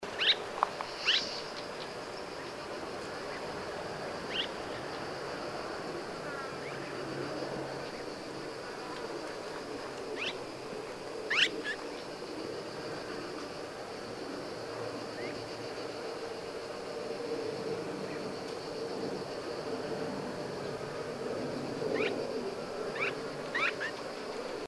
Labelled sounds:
Red-rumped Swallow (Cecropis daurica)
- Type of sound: flight call
- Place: Bellaguarda, Les Solanes, Les Garrigues, Catalunya, Spain
- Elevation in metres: 650
- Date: 2017-08-04 20:00
- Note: Two birds in flight